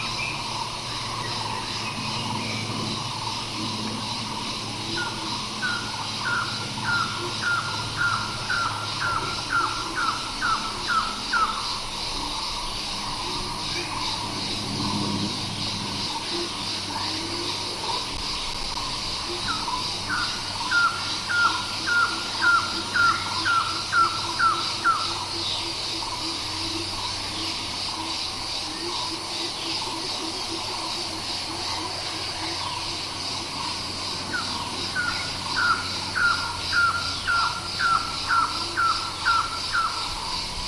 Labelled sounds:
Red-headed Trogon (Harpactes erythrocephalus)
- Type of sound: song